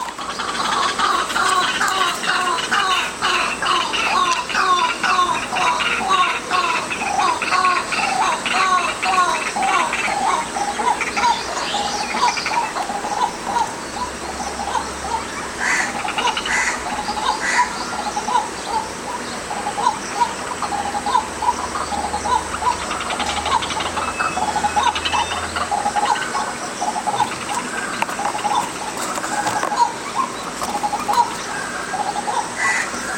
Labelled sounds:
White-breasted Waterhen (Amaurornis phoenicurus)
- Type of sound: call
- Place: Bidhan Park, Durgapur, Bardhaman, West Bengal, India
- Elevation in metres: 60
- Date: 2014-06-02 8:32